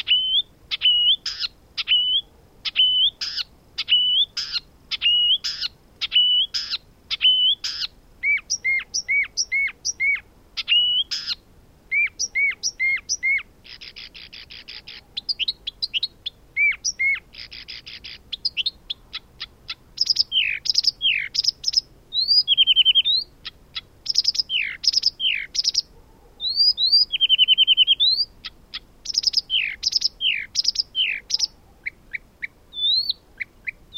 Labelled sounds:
Blyth's Reed Warbler (Acrocephalus dumetorum)
- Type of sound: song